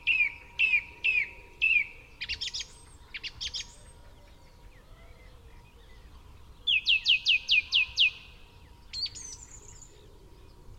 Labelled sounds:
Song Thrush (Turdus philomelos)
- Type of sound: song